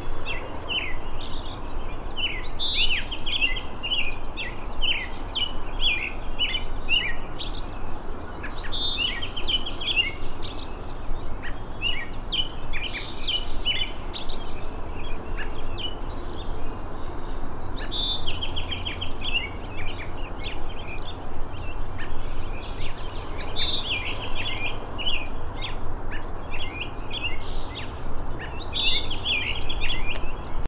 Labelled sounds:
American Robin (Turdus migratorius)
- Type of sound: Recorded on a Marantz PMD661 recorder using a Sennheiser ME66 microphone. playback-used:no